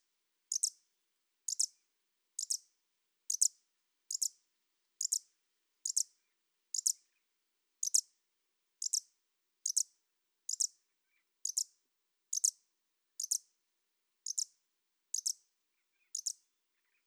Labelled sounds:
Lesser Violetear (Colibri cyanotus)
- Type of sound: song